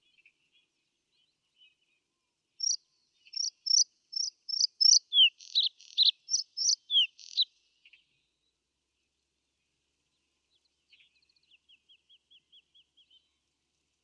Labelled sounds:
Bluethroat (Luscinia svecica)